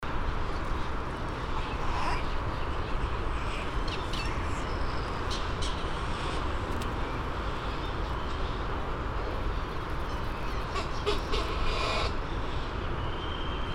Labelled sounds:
Bonin Petrel (Pterodroma hypoleuca)
- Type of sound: call, flight call
- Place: Sand Island Midway Atoll, United States
- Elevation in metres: 10
- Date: 2012-03-18 03:07